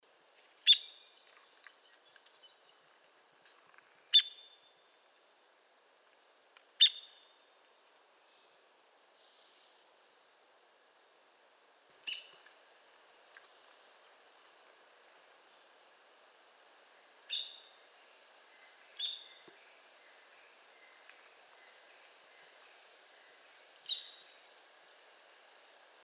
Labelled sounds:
Arizona Woodpecker (Leuconotopicus arizonae)
- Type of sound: call
- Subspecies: fraterculus
- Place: Rancho Santa Barbara, Sonora, Mexico
- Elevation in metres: 1300
- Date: 2018-05-11 06:06
- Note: interval shortened at 0:12, after which in response to playback (but left as natural above because partly natural), eventually confirmed as this species